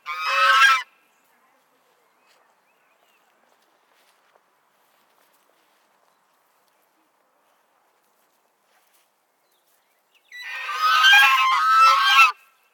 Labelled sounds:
Swan Goose (Anser cygnoides)
- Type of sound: alarm call